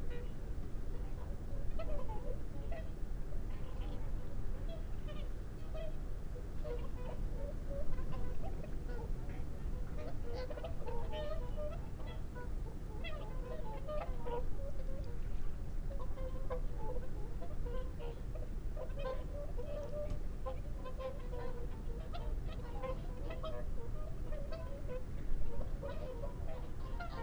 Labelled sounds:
Whooper Swan (Cygnus cygnus)